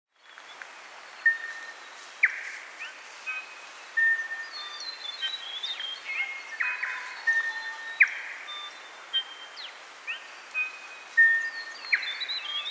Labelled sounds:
New Zealand Bellbird (Anthornis melanura)
- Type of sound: song
- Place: Paparoa National Park, New Zealand
- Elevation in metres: 300
- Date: 2016-11-17 17:30
- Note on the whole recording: Natural song from one of several from edge of lowland podocarp forest